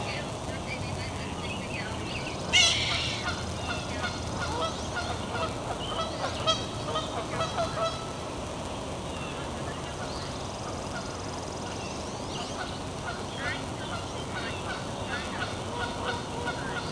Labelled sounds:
Wood Duck (Aix sponsa)
- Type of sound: call